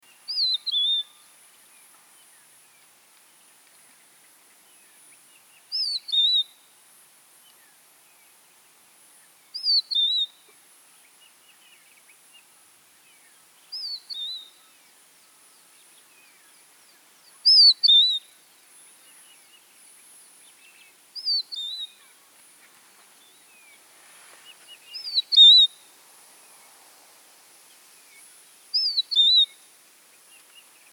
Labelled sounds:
Rufous-naped Lark (Mirafra africana)
- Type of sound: song
- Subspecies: transvaalensis
- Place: Polokwane Game Reserve, Polokwane, Limpopo, South Africa
- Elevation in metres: 1300
- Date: 2019-10-29 11:28